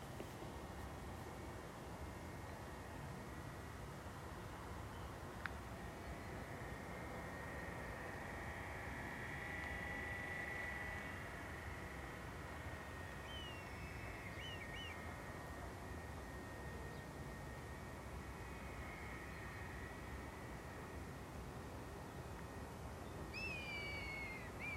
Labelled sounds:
Red Kite (Milvus milvus)